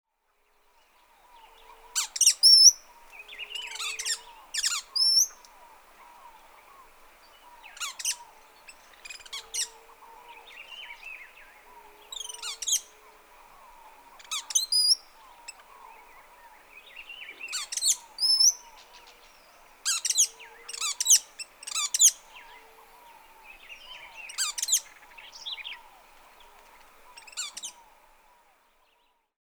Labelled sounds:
Crested Becard (Pachyramphus validus)
- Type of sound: canto
- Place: Hotel Pedra dos Ventos, Brazil
- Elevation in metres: 215
- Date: 2019-03-14 08:25